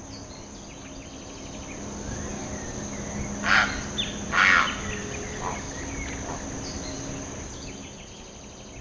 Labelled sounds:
Cocoi Heron (Ardea cocoi)
- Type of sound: call
- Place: Victoria, Entre Ríos, Argentina
- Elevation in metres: 10
- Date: 2020-11-25 15:00